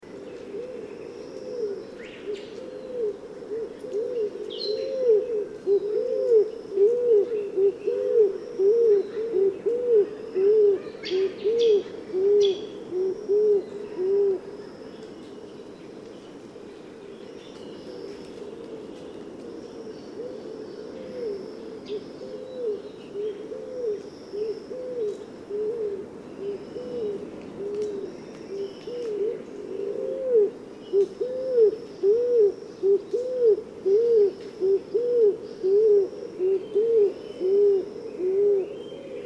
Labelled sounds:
Red-bellied Fruit Dove (Ptilinopus greyi)
- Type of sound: song
- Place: Ouvea, New Caledonia, France
- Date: 2009-06-30